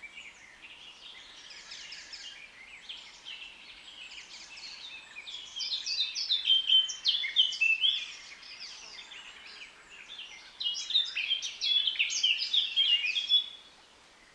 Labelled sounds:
Eurasian Blackcap (Sylvia atricapilla)
- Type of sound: song